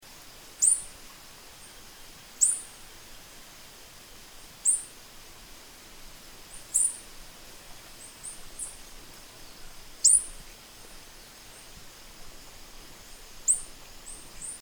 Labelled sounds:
Short-billed Honeycreeper (Cyanerpes nitidus)
- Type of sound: call
- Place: Mitu, Vaupes, Colombia
- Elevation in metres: 190
- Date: 2011-06-08 15:00